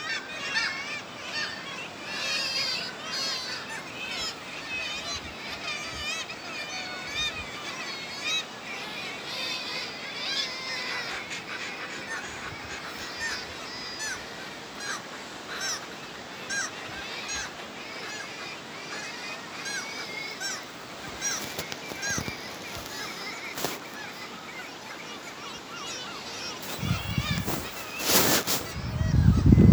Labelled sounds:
Black-legged Kittiwake (Rissa tridactyla)
- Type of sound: call